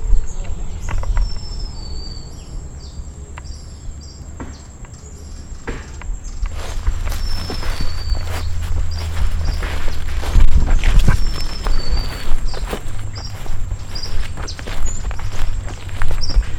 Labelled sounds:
Scaly-breasted Hummingbird (Phaeochroa cuvierii)
- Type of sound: song